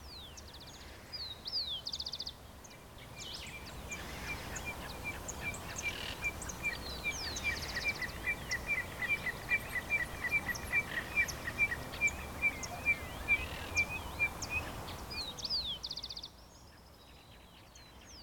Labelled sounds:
Spotted Nothura (Nothura maculosa)
- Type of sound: song
- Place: Mina Clavero, Córdoba, Argentina
- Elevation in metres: 900
- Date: 2021-10-09 07:30
- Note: Camino a Campo la Gloria a 3km al Oeste del Arroyo de los Sauces